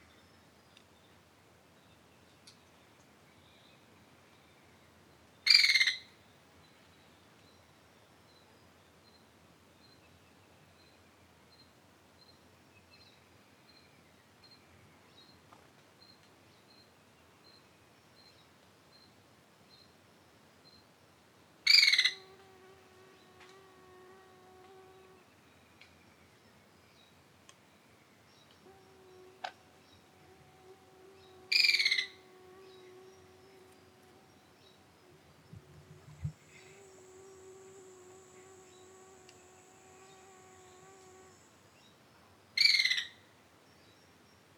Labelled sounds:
Eye-ringed Tody-Tyrant (Hemitriccus orbitatus)
- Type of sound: song